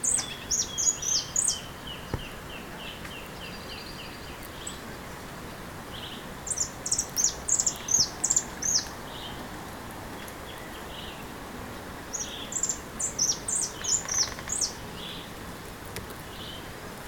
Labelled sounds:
Saffron Finch (Sicalis flaveola)
- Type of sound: song